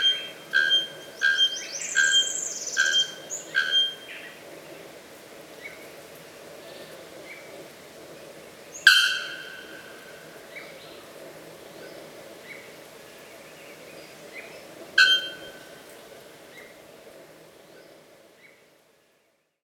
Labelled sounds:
Bare-throated Bellbird (Procnias nudicollis)
- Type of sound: song